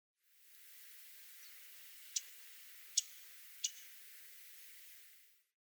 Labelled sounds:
Black-throated Grey Warbler (Setophaga nigrescens)
- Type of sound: call
- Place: Palm Canyon, Borrego Springs, San Diego County, California, United States
- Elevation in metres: 400
- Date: 2013-04-19 10:31
- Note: in desert scrub in canyon, migrant